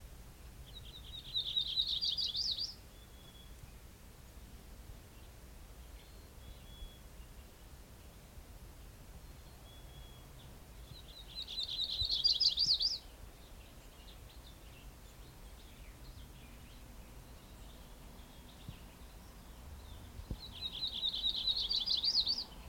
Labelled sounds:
Audubon's Warbler (Setophaga auduboni)
- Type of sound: song
- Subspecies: auduboni
- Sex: male
- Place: Lewis & Clark Caverns State Park, United States
- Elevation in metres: 1600
- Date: 2013-05-08 10:00
- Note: One long pause between songs shortened, otherwise unaltered. Mixed Conifers 10-15 feet off the ground